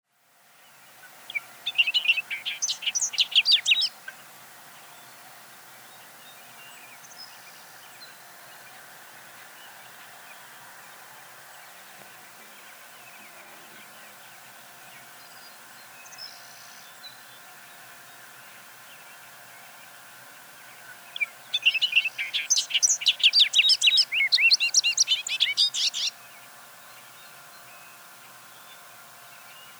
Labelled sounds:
Bobolink (Dolichonyx oryzivorus)
- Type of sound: song
- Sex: male
- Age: adult
- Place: Godmanchester, Le Haut-Saint-Laurent, Québec, Canada
- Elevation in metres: 100
- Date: 2019-06-09 06:35